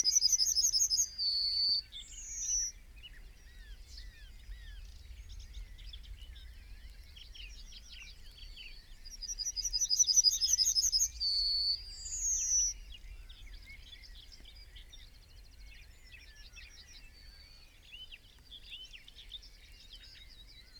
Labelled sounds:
Yellowhammer (Emberiza citrinella)
- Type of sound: song